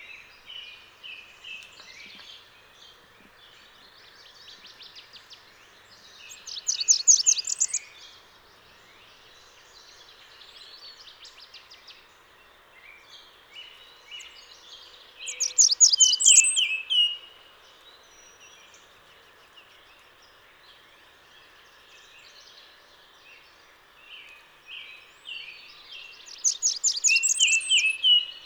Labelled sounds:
Blackburnian Warbler (Setophaga fusca)